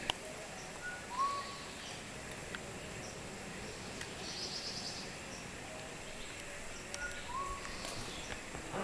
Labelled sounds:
Dark-throated Oriole (Oriolus xanthonotus)
- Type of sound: call
- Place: meru betiri, Indonesia
- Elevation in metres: 10
- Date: 2017-09-08 11:30